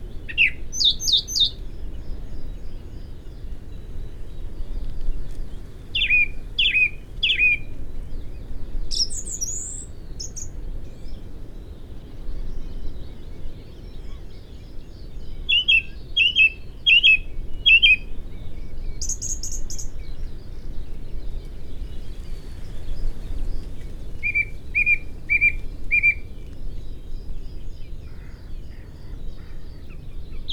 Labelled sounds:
Song Thrush (Turdus philomelos)
- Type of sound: song